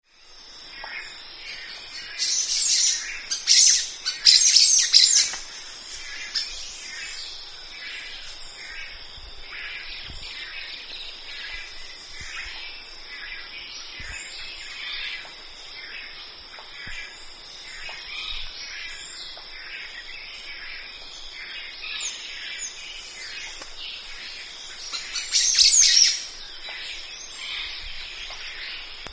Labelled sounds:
Sulphur-bellied Flycatcher (Myiodynastes luteiventris)
- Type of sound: call, interaction call
- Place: los tarrales, Guatemala
- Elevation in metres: 1000
- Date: 2011-04-19 09:00